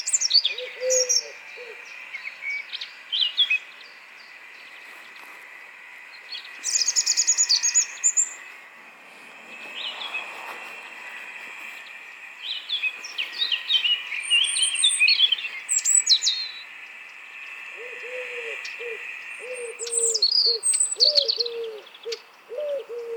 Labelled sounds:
Eurasian Collared Dove (Streptopelia decaocto)
- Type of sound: call